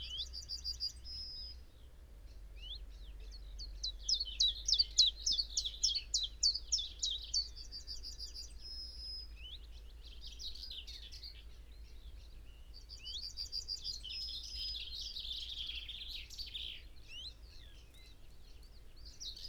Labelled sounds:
Common Chiffchaff (Phylloscopus collybita)
- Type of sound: call, song
- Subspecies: collybita
- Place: Ryedale District (near Helperthorpe), North Yorkshire, England, United Kingdom
- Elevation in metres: 80
- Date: 2022-06-07 07:08